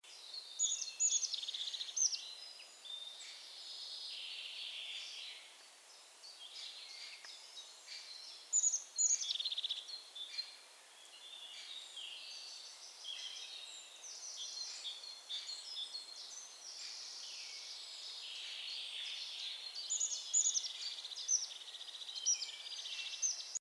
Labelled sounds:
European Crested Tit (Lophophanes cristatus)
- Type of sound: song
- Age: adult
- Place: Forest between Dünnwald, Schlebusch and Schildgen, Germany
- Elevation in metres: 80
- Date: 2021-05-06 12:10